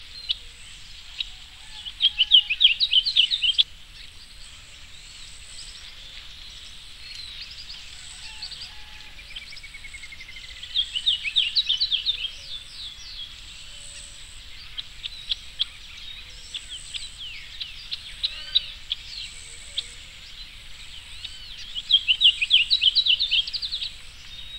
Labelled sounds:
Masked Yellowthroat (Geothlypis aequinoctialis)
- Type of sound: song
- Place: Tucupita area, Delta Amac 20 -, Venezuela
- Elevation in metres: 60
- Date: 2003-08-03 08:30